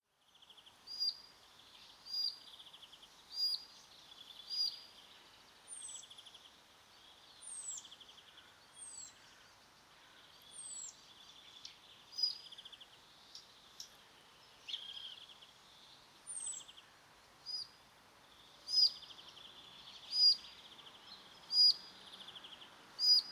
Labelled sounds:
Collared Flycatcher (Ficedula albicollis)
- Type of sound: call, song
- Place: Tartu, Tartu City, Tartu maakond, Estonia
- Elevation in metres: 50
- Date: 2019-05-26 12:00